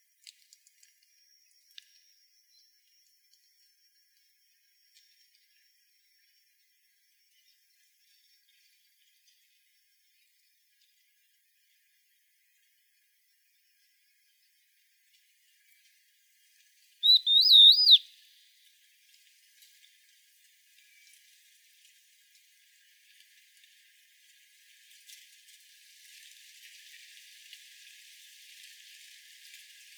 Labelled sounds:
Stripe-backed Antbird (Myrmorchilus strigilatus)
- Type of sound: song